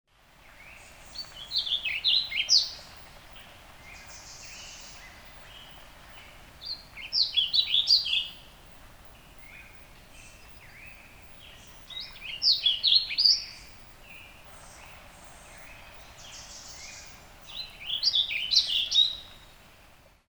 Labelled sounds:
Warbling Vireo (Vireo gilvus)
- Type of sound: Song
- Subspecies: swainsoni
- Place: Cougar Mountain, King Co., WA, United States
- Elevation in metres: 434
- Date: 2009-06-07 7:20